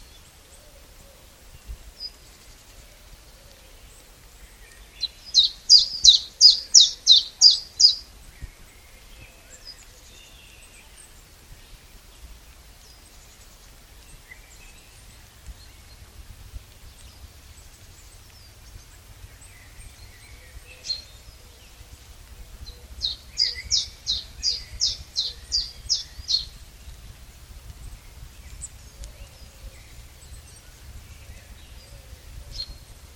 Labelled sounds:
Common Chiffchaff (Phylloscopus collybita)
- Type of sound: song